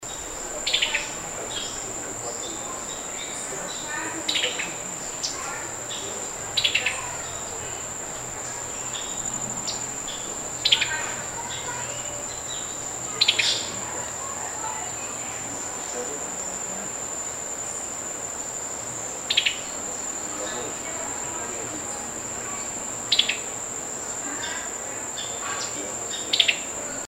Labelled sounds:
Summer Tanager (Piranga rubra)
- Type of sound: call
- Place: La Tirimbina Lodge, Costa Rica
- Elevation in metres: 160
- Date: 2014-01-10 15:00